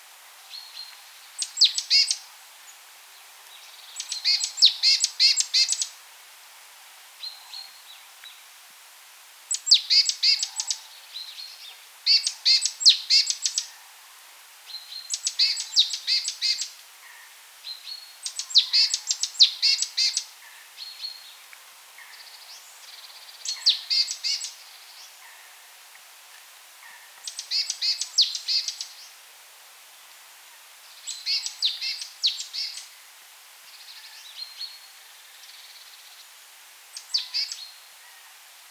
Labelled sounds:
Great Tit (Parus major)
- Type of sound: alarm call, call, call similar to Marsh Tit
- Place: Lachaussée, Meuse, Grand Est, France
- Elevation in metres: 220
- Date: 2019-02-17 09:00